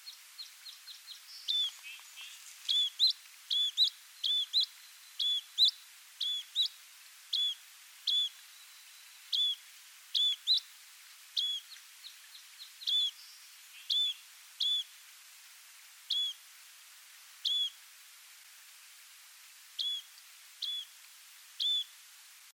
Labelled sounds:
American Dusky Flycatcher (Empidonax oberholseri)
- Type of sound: song